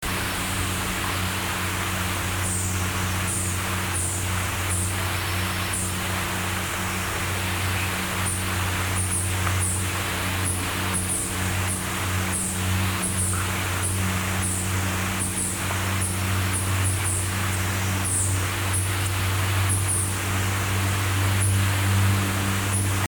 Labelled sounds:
Silver-throated Tanager (Tangara icterocephala)
- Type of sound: song
- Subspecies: icterocephala
- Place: Buenaventura Reserve, El Oro, Ecuador
- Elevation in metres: 900
- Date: 2001-05-20 11:30